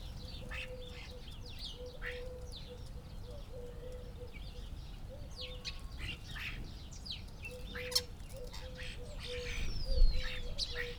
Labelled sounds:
Common Starling (Sturnus vulgaris)
- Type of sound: call